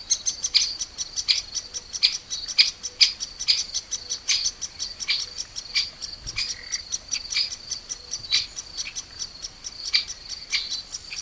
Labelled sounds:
Great Spotted Woodpecker (Dendrocopos major)